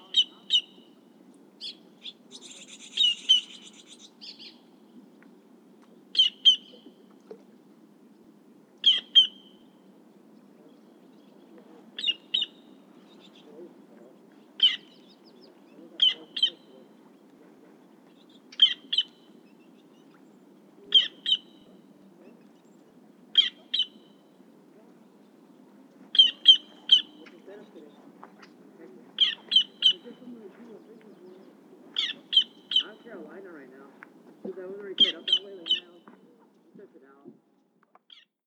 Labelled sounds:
Virginia Rail (Rallus limicola)
- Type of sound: song